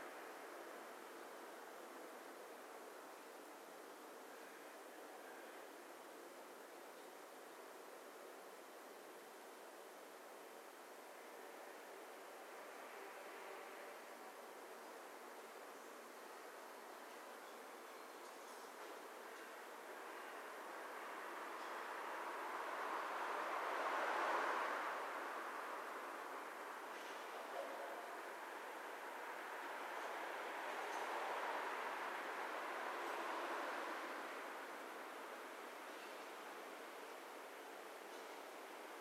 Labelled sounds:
Hooded Crow (Corvus cornix)